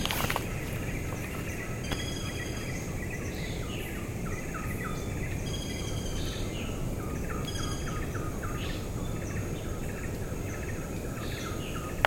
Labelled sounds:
Javan Flameback (Chrysocolaptes strictus)
- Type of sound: call
- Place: Alas Purwo National Park, Indonesia
- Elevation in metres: 5
- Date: 2016-09-05 10:00